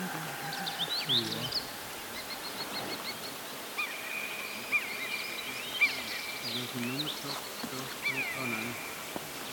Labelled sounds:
Cape Verde Buzzard (Buteo bannermani)
- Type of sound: call
- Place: Mangue de Setes Ribeiras, São Miguel, Cape Verde
- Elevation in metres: 220
- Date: 2022-04-16 11:00
- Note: bird mobbed by Alexander Kestrel Falco tinnunculus alexandri, quite high in the sky...seems like to be the first sound recording of the species beside one of TSA (nothing so far on XC and ML, voice not described according to german wikipedia)